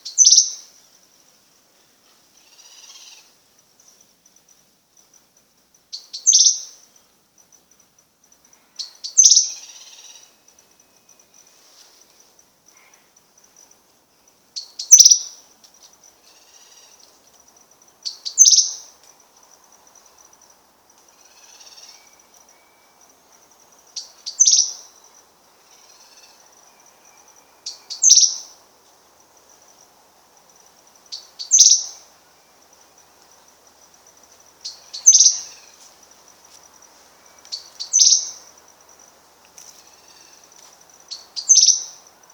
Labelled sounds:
Cabanis's Wren (Cantorchilus modestus)
- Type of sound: call